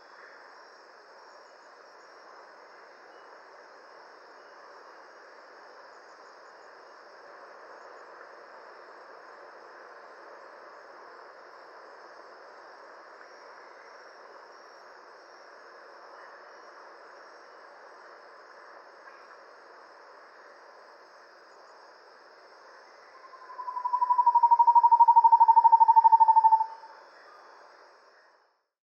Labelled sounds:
Foothill Screech Owl (Megascops roraimae)
- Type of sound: song